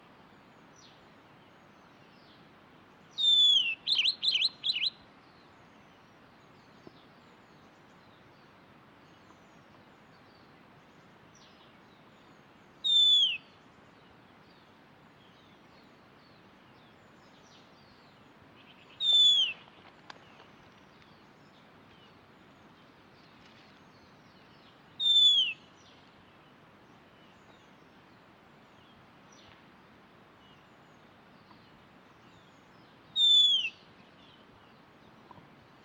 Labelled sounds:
White-throated Wren-Babbler (Napothera pasquieri)
- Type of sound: song
- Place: Bản Bo, Tam Đường, Lai Châu, Vietnam
- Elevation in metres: 2300
- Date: 2003-01-26 07:45
- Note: 2 song types